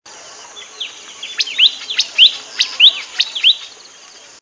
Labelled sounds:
Red-faced Cisticola (Cisticola erythrops)
- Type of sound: song
- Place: Uganda Bunyaruguru (near Rubirizi), Bushenyi, Western Region, Uganda
- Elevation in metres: 1100
- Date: 2012-09-03 10:00